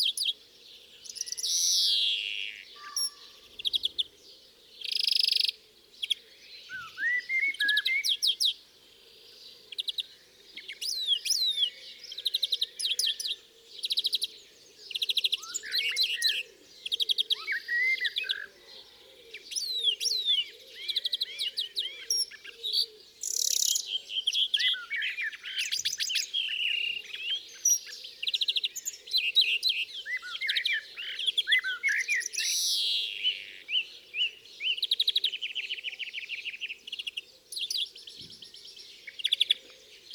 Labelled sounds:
European Greenfinch (Chloris chloris)